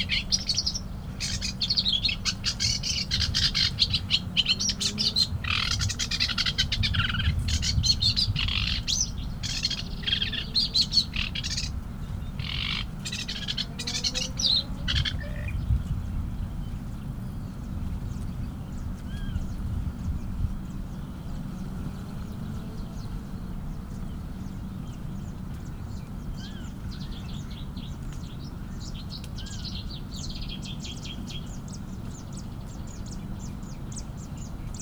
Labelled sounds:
Sedge Warbler (Acrocephalus schoenobaenus)
- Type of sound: song